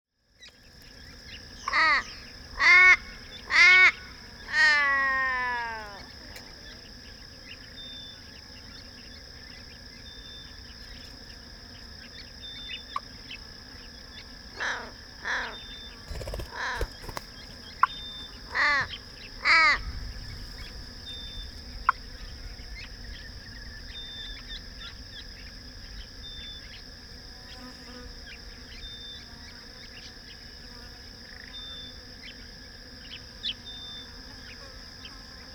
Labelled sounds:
Australian Raven (Corvus coronoides)
- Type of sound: call
- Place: Nombinnie Nature Reserve, Euabalong, New South Wales, Australia
- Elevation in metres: 160
- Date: 2021-10-06 17:30